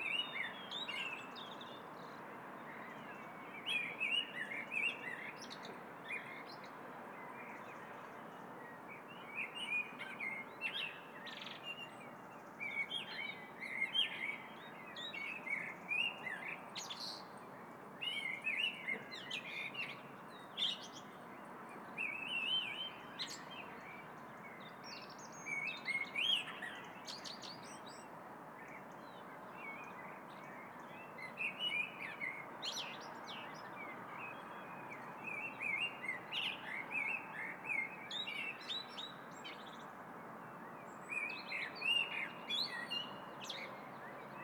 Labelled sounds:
Common Blackbird (Turdus merula)
- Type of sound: song